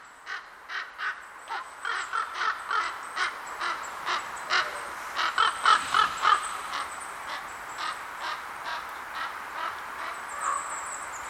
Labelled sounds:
Northern Raven (Corvus corax)
- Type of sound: call, flight call
- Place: Skaručna, Ljubljana, Slovenia
- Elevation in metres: 340
- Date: 2021-01-03 09:30